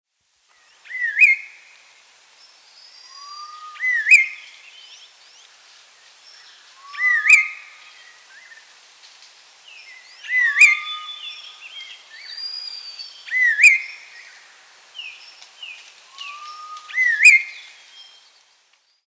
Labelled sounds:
Chestnut-crowned Laughingthrush (Trochalopteron erythrocephalum)
- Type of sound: call
- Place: Nobding, Bhutan
- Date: 1999-04-11